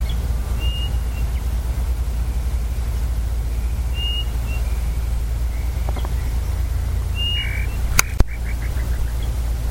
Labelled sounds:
White-bellied Nothura (Nothura boraquira)
- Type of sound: song
- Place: Piranhas, Alagoas, Brazil
- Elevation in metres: 90
- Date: 2012-05-22 14:13
- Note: Shrubby caatinga